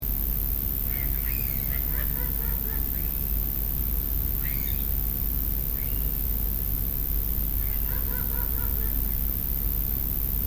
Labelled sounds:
Eurasian Eagle-Owl (Bubo bubo)
- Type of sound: call, nocturnal flight call
- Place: Ternate (near Pacit), Provincia di Varese, Lombardia, Italy
- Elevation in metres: 300
- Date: 2017-09-04 00:05
- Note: I'm not sure it's a flight call. If this is the case, the speed was too low. In the record you can hear at least two Dormouses (Glis glis) in the background and 2 series of laughs (the first series is preceded by a quacking-call similar to a duck). Anyway my mind thinks about "Devil laughs" of the Eurasian Eagle Owl